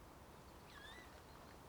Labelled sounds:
Eurasian Coot (Fulica atra)
- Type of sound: begging call, call
- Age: juvenile
- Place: Gmina Milicz (near Ruda Sułowska), Milicz County, Lower Silesian Voivodeship, Poland
- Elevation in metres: 90
- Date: 2020-08-14 16:45
- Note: Large fish-pond complex, Recorder Zoom H1N, no edit